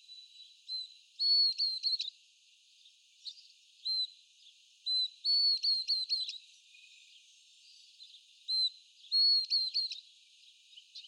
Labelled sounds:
Northern Beardless Tyrannulet (Camptostoma imberbe)
- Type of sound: song